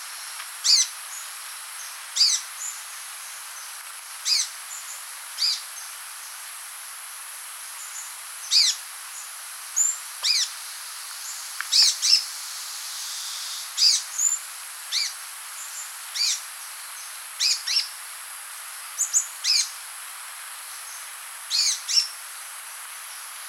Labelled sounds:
Plain Sunbird (Anthreptes simplex)
- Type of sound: begging call